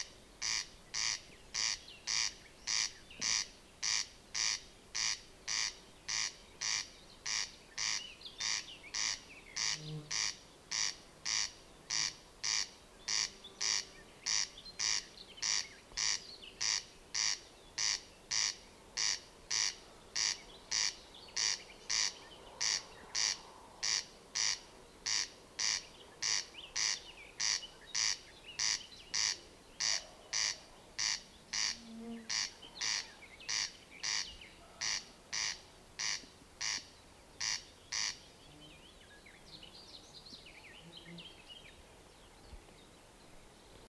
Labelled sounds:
Corn Crake (Crex crex)
- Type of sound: song